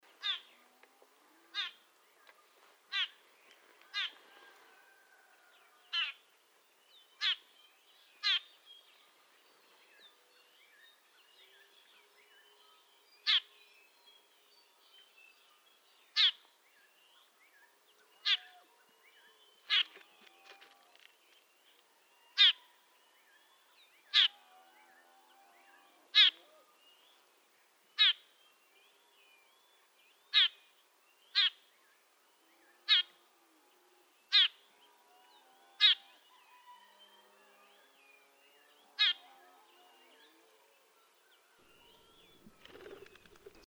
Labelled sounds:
Black-vented Oriole (Icterus wagleri)
- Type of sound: call
- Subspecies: castaneopectus
- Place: Rancho Santa Barbara, Sonora, Mexico
- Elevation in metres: 1300
- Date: 2016-03-22 06:28
- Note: individual No 2 recorded today